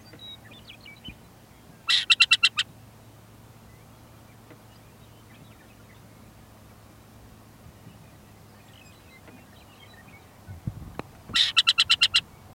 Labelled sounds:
Burrowing Owl (Athene cunicularia)